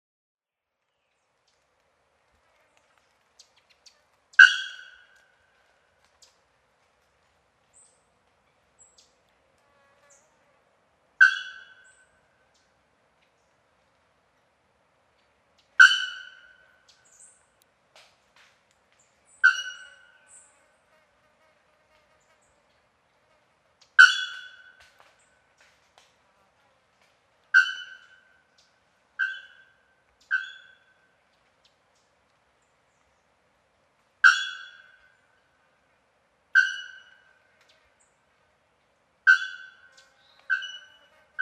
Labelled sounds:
Bare-throated Bellbird (Procnias nudicollis)
- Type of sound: song
- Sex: male
- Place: Parque Natural Augusto Rushi, São José dos Campos, SP, Brazil
- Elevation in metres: 750
- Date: 2016-08-09 12:00